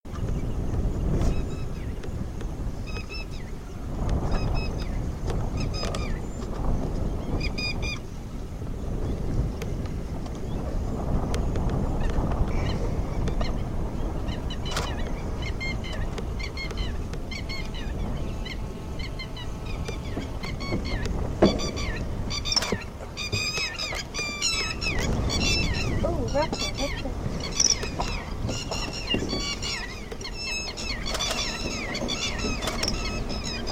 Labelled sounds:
Red-wattled Lapwing (Vanellus indicus)
- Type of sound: call, flight call
- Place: Udewalawa NP, Moneragala, Uva Province, Sri Lanka
- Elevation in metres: 100
- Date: 2017-03-24 11:00